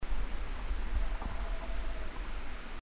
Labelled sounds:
Western Screech Owl (Megascops kennicottii)
- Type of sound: song
- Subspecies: kennicottii
- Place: Southern Vancouver Island, British Columbia, Canada
- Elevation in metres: -40
- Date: 2015-04-09 21:00
- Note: Plotted location is intentionally inaccurate